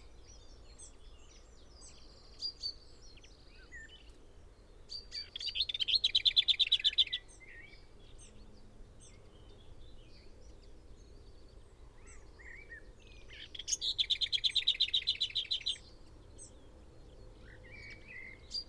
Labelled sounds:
Lesser Whitethroat (Curruca curruca)
- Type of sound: song